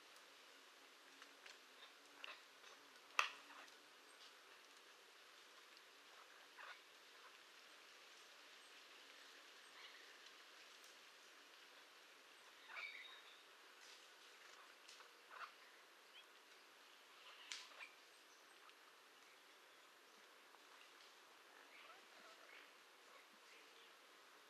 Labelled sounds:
Lilac-crowned Amazon (Amazona finschi)
- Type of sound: call